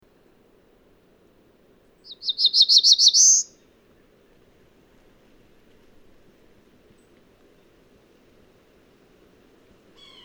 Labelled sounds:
Black-throated Blue Warbler (Setophaga caerulescens)
- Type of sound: song
- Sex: male
- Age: adult
- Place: Excelsior Township (near Kalkaska), Kalkaska County, Michigan, United States
- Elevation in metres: 360
- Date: 2021-05-30 09:26
- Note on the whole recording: Singing approximately 5-6m above ground in a maple and then a pine